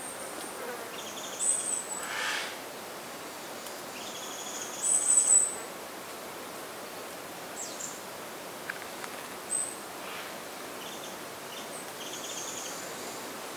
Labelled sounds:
Japanese Tit (Parus minor)
- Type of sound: call